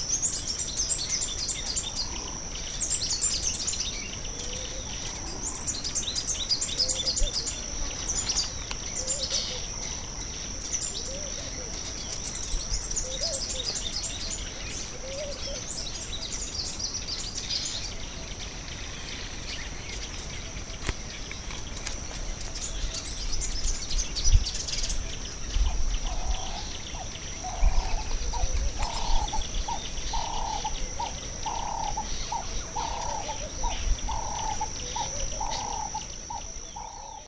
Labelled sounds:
Olive-bellied Sunbird (Cinnyris chloropygius)
- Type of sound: song